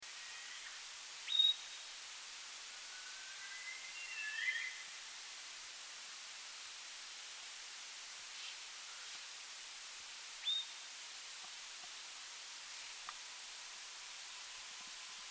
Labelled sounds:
Wallcreeper (Tichodroma muraria)
- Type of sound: call
- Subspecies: nepalensis
- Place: Baga Bogt, Baruunbayan-Ulaan, Övörkhangai, Mongolia
- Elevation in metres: 2450
- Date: 2017-05-26 18:27